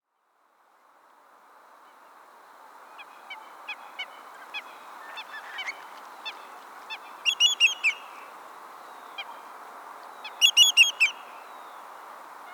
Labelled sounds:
Greater Yellowlegs (Tringa melanoleuca)
- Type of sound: alarm call, call
- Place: Humedal de Mantagua, Valparaiso, Región de Valparaíso, Chile
- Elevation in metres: 10
- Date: 2022-04-09 17:30